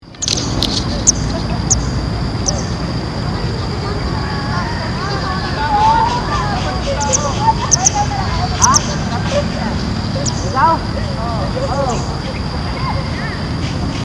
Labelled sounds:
Grey Wagtail (Motacilla cinerea)
- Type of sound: flight call
- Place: Quezon City, Metro Manila, Philippines
- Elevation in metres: 50
- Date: 2015-01-30 16:47